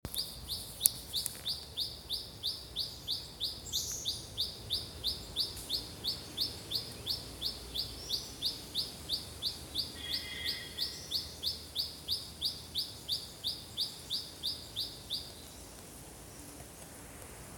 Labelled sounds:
Little Spiderhunter (Arachnothera longirostra)
- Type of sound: song
- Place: Arippa Forest, Kollam, Kerala, India
- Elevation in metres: 190
- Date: 2016-01-09 10:30
- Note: Breeding call, Habitat - Semi Evergreen forest